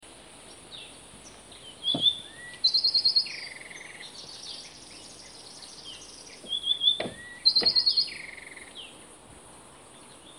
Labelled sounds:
Mountain Yellow Warbler (Iduna similis)
- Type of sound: song
- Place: Kijabe (forest remnant), Kenya
- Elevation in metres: 2600
- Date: 2018-11-19 10:40